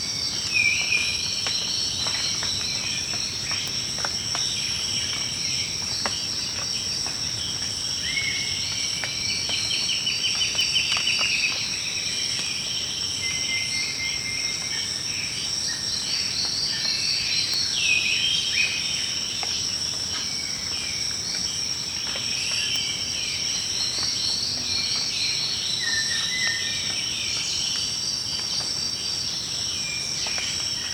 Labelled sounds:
Moustached Antwren (Myrmotherula ignota)
- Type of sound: song